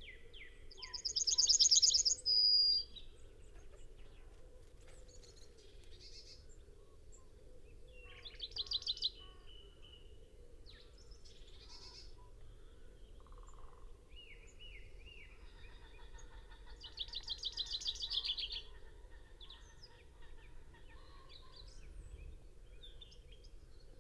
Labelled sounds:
Yellowhammer (Emberiza citrinella)
- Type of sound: song